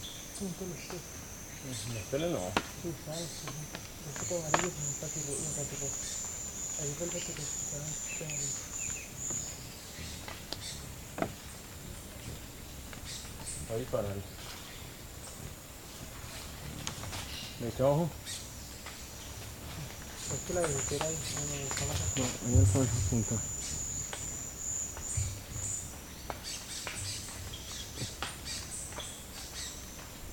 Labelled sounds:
Short-billed Honeycreeper (Cyanerpes nitidus)